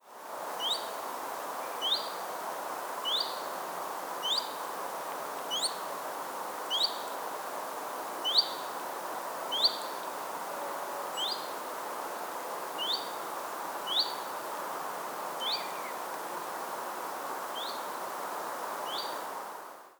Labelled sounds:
Common Chiffchaff (Phylloscopus collybita)
- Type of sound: call
- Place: Couesmes, Indre-et-Loire, Centre-Val de Loire, France
- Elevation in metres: 130
- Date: 2019-12-23 10:00
- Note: Same bird as XC518941. High-pass filtered (2000Hz, 6dB)